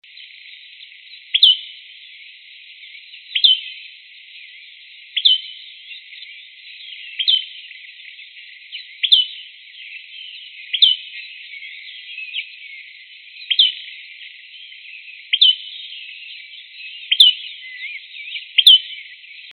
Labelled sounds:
Singing Cisticola (Cisticola cantans)
- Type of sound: song
- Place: Bugungu Airstrip, Murchinson Falls National Park, Uganda
- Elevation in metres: 800
- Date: 2011-07-09 08:02
- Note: Calling from tall grass in open woodland